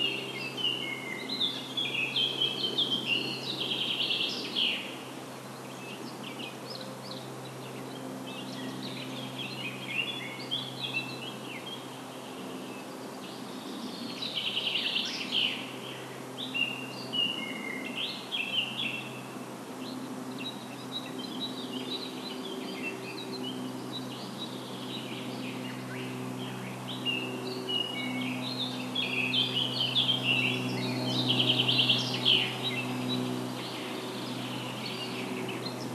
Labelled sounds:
Song Thrush (Turdus philomelos)
- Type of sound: song